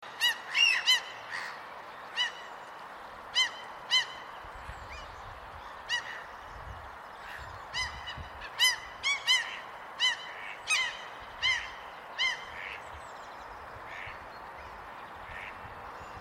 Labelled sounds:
Common Gull (Larus canus)
- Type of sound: call, song
- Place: Kadriorg, Tallinn, Estonia
- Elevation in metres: 20
- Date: 2015-04-05 11:35